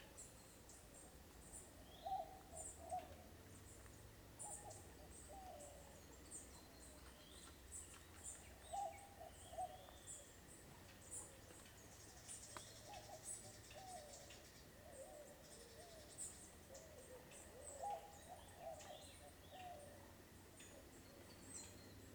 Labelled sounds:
Jamaican Crow (Corvus jamaicensis)
- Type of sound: call